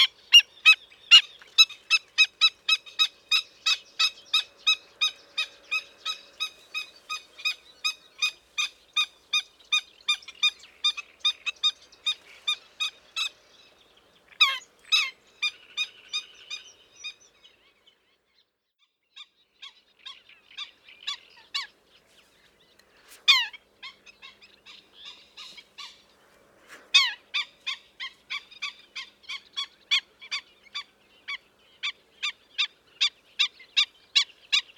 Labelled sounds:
Black-winged Stilt (Himantopus himantopus)